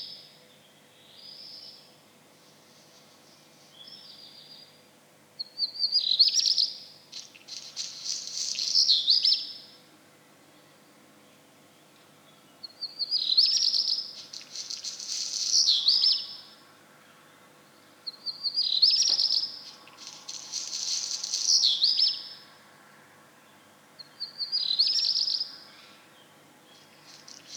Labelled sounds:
Black Redstart (Phoenicurus ochruros)
- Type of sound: song